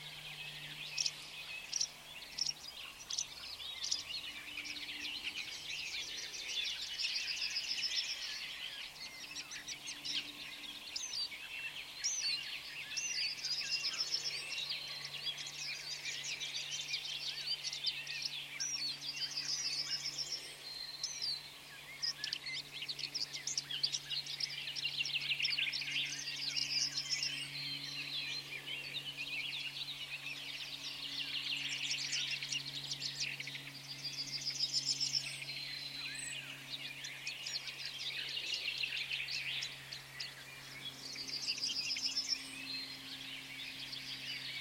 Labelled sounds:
Red-backed Shrike (Lanius collurio)